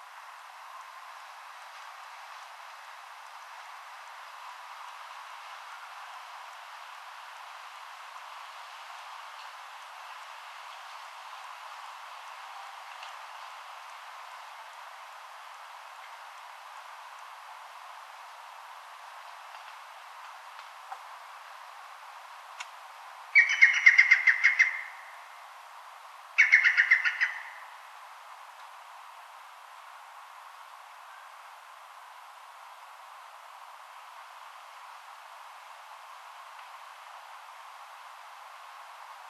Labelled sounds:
European Green Woodpecker (Picus viridis)
- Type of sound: call